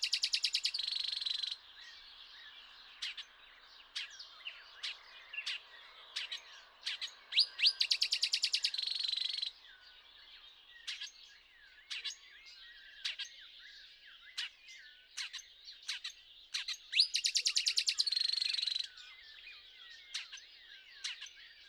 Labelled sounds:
White-throated Towhee (Melozone albicollis)
- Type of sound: song